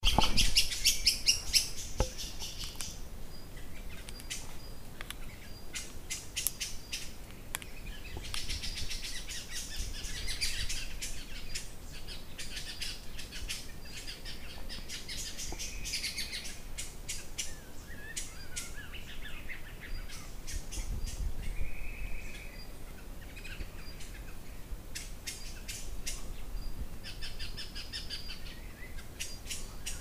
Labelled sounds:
Red-crowned Ant Tanager (Habia rubica)
- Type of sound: call
- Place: Reserva Biológica Municipal Poço D'Anta, Juiz de Fora, MG., Brazil
- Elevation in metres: 850
- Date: 2014-05-04 08:20